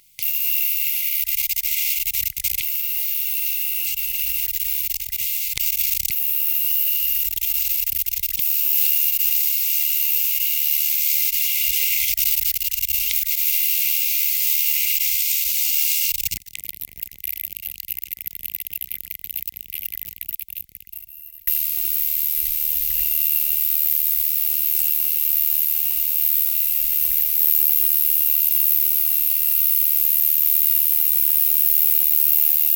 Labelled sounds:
Large Conehead (Ruspolia nitidula)
- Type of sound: calling song
- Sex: male
- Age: adult
- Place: Thessaloniki, Stavros west of Asprovalta, Greece
- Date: 1979-08-14 00:30
- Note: Filename: runi7902.wav; tape no.: U13r; oder andereTiere dieser Population